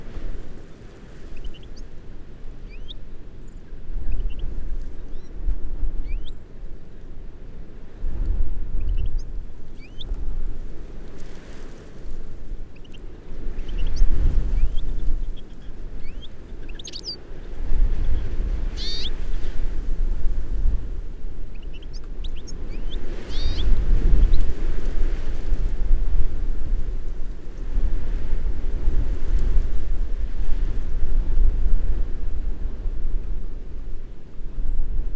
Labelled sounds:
European Goldfinch (Carduelis carduelis)
- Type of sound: call, flight call
- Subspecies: carduelis
- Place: Ryedale District, (near West Lutton), North Yorkshire, England, United Kingdom
- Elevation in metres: 100
- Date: 2020-11-16 07:41